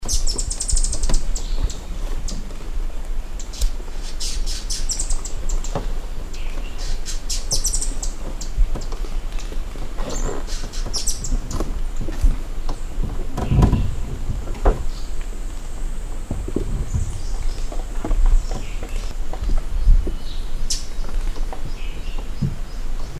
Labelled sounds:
Crimson Topaz (Topaza pella)
- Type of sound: song
- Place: Pousada Rio Azul, PA, Brazil
- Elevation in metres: 220
- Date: 2007-08-03 12:13